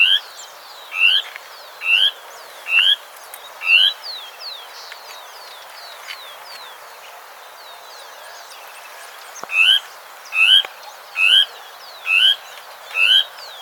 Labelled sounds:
Dusky Tapaculo (Scytalopus fuscus)
- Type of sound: call